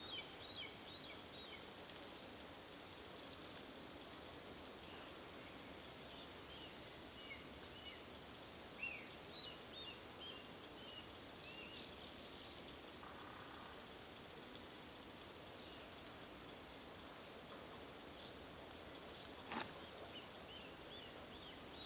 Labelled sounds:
Rufous-tailed Hawk (Buteo ventralis)
- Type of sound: call, hatchling or nestling
- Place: Contulmo, Arauco, Bío Bío, Chile
- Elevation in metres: 120
- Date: 2009-12-20 14:30